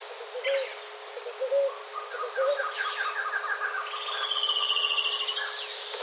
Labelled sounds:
Cinereous Becard (Pachyramphus rufus)
- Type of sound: song
- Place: Reserva Natural La Montaña del Ocaso, Quimbaya, Quindío, Colombia
- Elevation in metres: 1000
- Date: 2010-04-25 16:00